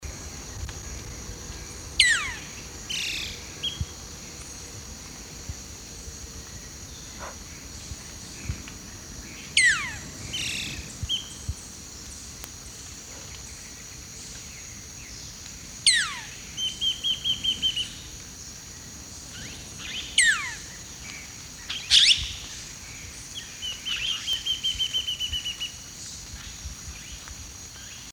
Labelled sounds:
Duida Woodcreeper (Lepidocolaptes duidae)
- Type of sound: call
- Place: Orellana: 'Maxus' road km 37 (27 km SSE Pompeya), Ecuador
- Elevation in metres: 250
- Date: 1994-07-02 16:50